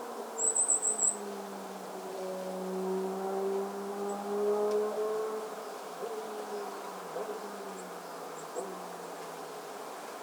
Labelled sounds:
Goldcrest (Regulus regulus)
- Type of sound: call